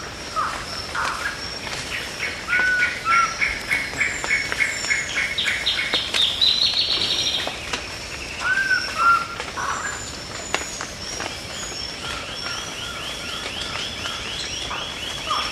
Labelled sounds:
Manu Antbird (Cercomacra manu)
- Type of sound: song